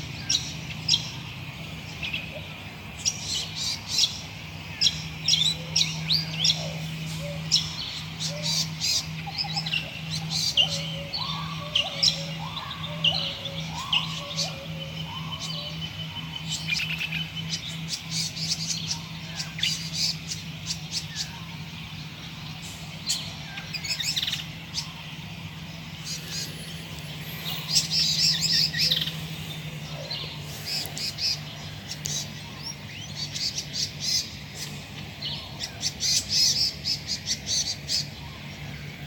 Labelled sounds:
Rufous-banded Honeyeater (Conopophila albogularis)
- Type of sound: song